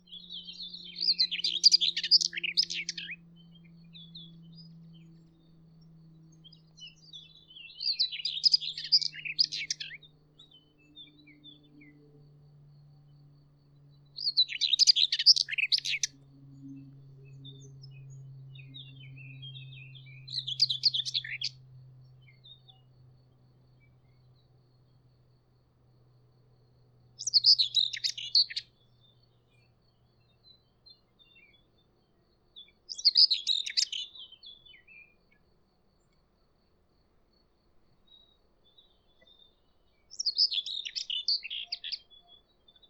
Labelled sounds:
Common Whitethroat (Curruca communis)
- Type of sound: song
- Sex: male
- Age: adult
- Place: Arrondissement de Mâcon (near Bussières), Saône-et-Loire, Bourgogne-Franche-Comté, France
- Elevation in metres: 400
- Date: 2022-04-27 12:00
- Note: Parabole Dodotronic - Enregistreur zoom F8N